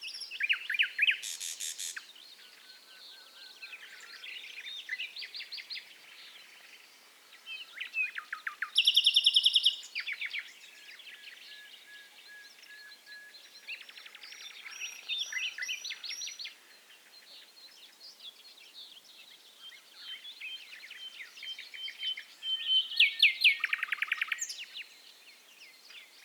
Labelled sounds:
Common Nightingale (Luscinia megarhynchos)
- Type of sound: song